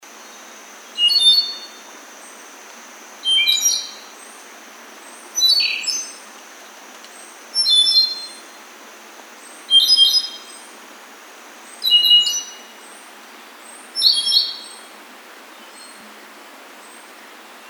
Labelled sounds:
Andean Solitaire (Myadestes ralloides)
- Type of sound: song
- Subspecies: plumbeiceps
- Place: Tandayapa Bird Lodge, Tandayapa Valley, Pichincha, Ecuador
- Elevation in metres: 1850
- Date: 2000-11-19 09:00